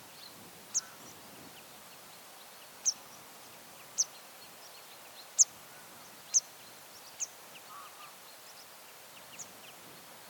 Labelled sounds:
Grey Wagtail (Motacilla cinerea)
- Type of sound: flight call
- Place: Kalmthout, Antwerpen, Vlaanderen, Belgium
- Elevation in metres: 30
- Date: 2018-10-12 00:00